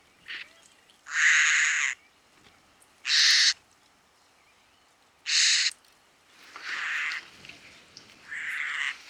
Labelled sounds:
Eurasian Hoopoe (Upupa epops)
- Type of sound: call
- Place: Arrondissement d'Arles (near Arles), Bouches-du-Rhone, Provence-Alpes-Côte d'Azur, France
- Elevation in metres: 0
- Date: 2023-04-10 08:30